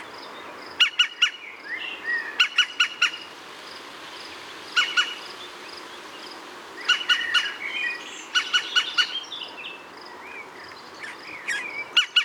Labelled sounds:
European Green Woodpecker (Picus viridis)
- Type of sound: call